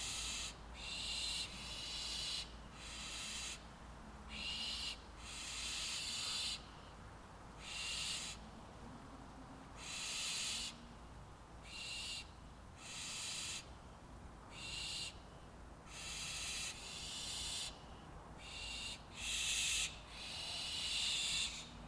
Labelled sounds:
Western Barn Owl (Tyto alba)